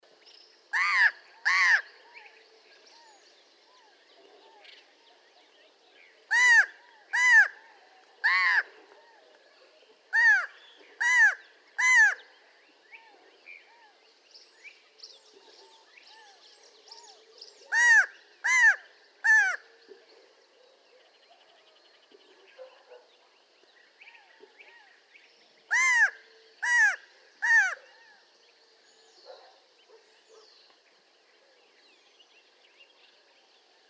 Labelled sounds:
Sinaloa Crow (Corvus sinaloae)
- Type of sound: call
- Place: Las Cabras, Álamos, Sonora, Mexico
- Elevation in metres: 300
- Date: 2018-07-21 05:30
- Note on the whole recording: single bird perched on top of a utility pole